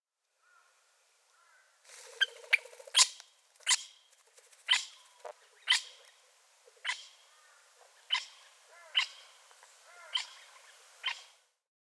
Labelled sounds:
Pale-headed Rosella (Platycercus adscitus)
- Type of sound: flight call
- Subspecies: palliceps
- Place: Mount Moffatt, Maranoa Regional, Queensland, Australia
- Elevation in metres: 650
- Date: 2018-08-21 07:30